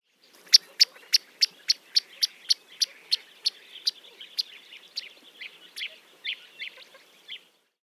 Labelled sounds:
Red-capped Plover (Charadrius ruficapillus)
- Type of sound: call
- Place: Peery Lake, Paroo Darling NP, New South Wales, Australia
- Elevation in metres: 80
- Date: 2020-08-28 08:00